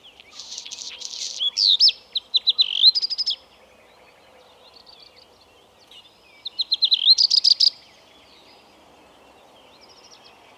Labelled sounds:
Black Redstart (Phoenicurus ochruros)
- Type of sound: song